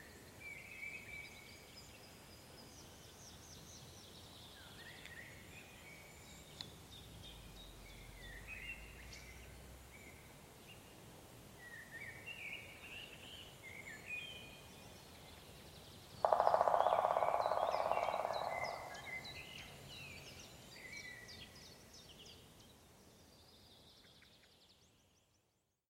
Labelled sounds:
Black Woodpecker (Dryocopus martius)
- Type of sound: drumming